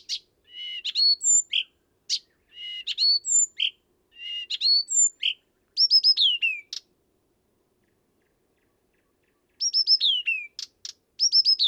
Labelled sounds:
Blyth's Reed Warbler (Acrocephalus dumetorum)
- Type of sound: song